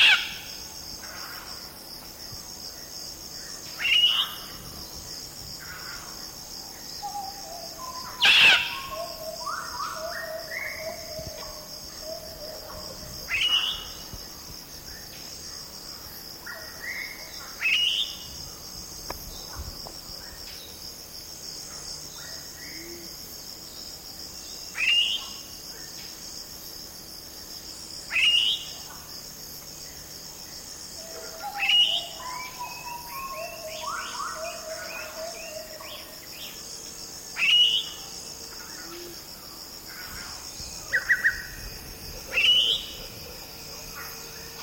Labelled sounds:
Golden Myna (Mino anais)
- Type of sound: song